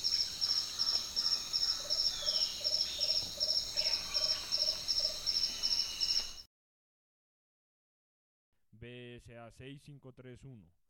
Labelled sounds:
Lemon-throated Barbet (Eubucco richardsoni)